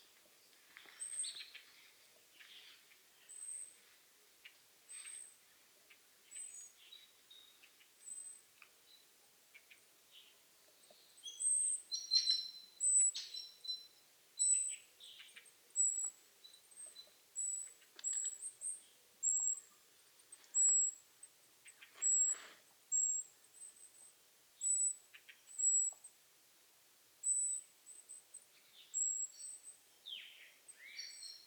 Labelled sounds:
Goldcrest (Regulus regulus)
- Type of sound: call